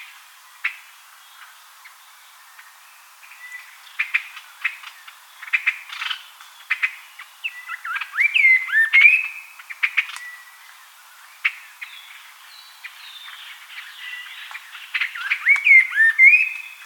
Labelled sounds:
Placid Greenbul (Phyllastrephus placidus)
- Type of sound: call